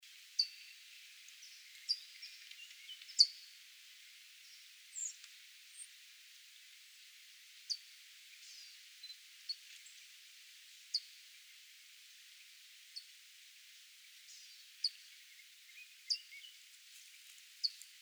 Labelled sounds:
California Towhee (Melozone crissalis)
- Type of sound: call
- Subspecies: albigula
- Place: Rio El Aguajo, near San Antonio de la Sierra, Baja Sur, Mexico
- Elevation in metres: 700
- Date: 2019-02-21 09:19